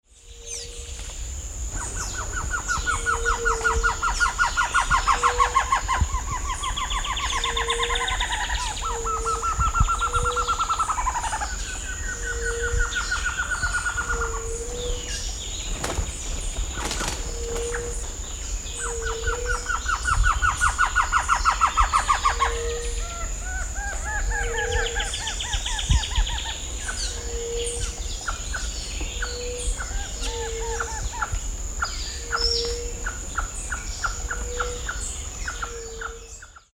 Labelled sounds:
White-tailed Trogon (Trogon chionurus)
- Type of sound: song
- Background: Pallid Dove (Leptotila pallida)
- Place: Esmeraldas: San Miguel, Río Cayapas, Ecuador
- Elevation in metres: 70